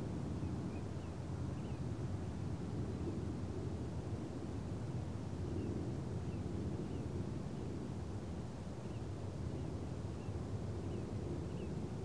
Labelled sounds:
Eurasian Oystercatcher (Haematopus ostralegus)
- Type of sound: nocturnal flight call